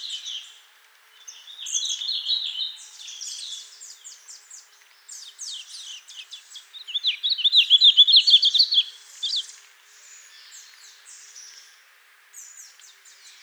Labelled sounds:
Painted Whitestart (Myioborus pictus)
- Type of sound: song